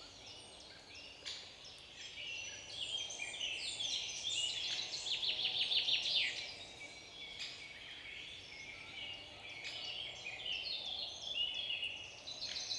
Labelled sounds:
Common Chaffinch (Fringilla coelebs)
- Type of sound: song